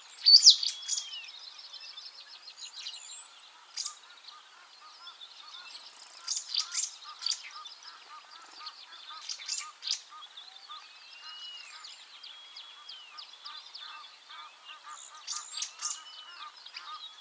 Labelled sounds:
Cape Wagtail (Motacilla capensis)
- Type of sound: call